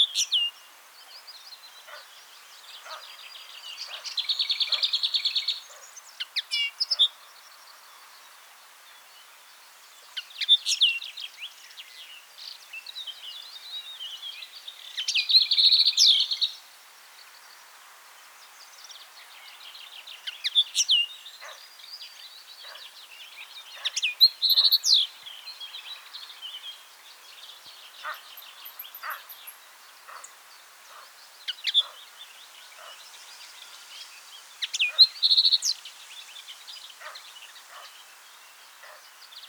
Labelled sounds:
Common Linnet (Linaria cannabina)
- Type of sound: song